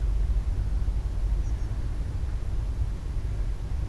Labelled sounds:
Spotted Flycatcher (Muscicapa striata)
- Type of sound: nocturnal flight call
- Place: Wijgmaal, Vlaams-Brabant, Vlaanderen, Belgium
- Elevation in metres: 20
- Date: 2020-05-09 03:30